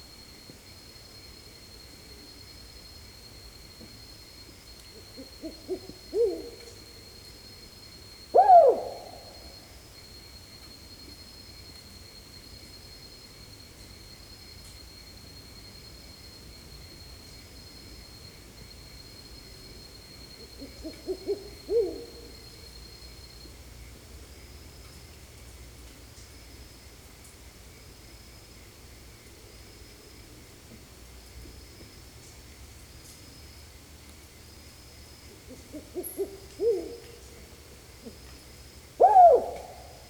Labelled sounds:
Black-banded Owl (Strix huhula)